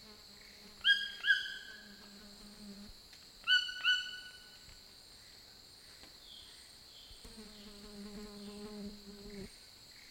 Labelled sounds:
White-throated Toucan (Ramphastos tucanus)